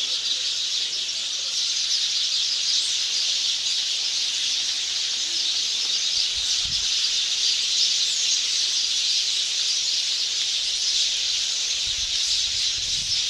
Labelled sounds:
House Sparrow (Passer domesticus)
- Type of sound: call